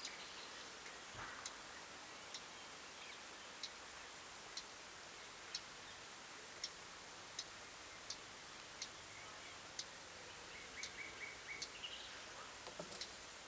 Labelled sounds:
Marsh Warbler (Acrocephalus palustris)